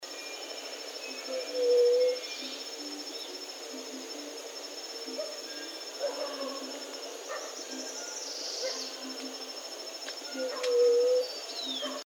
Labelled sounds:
White-tipped Dove (Leptotila verreauxi)
- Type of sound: song
- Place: Predio San Miguel - Elías, Huila, Colombia
- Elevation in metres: 1300
- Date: 2022-01-08 08:00